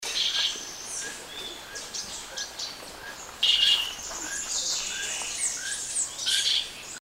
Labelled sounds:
Olive-backed Euphonia (Euphonia gouldi)
- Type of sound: call
- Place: Rancho Naturalista, Costa Rica
- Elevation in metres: 950
- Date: 2014-01-09 10:30